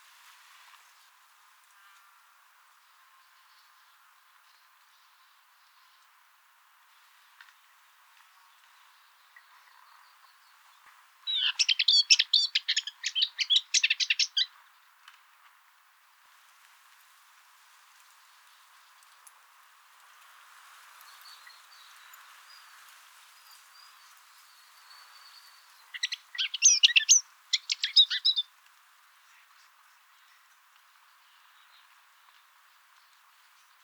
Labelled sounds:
Eastern Subalpine Warbler (Curruca cantillans)
- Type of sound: song